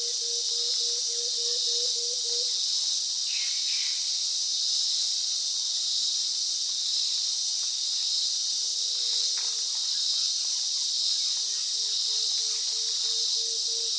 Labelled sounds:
Stephan's Emerald Dove (Chalcophaps stephani)
- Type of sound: call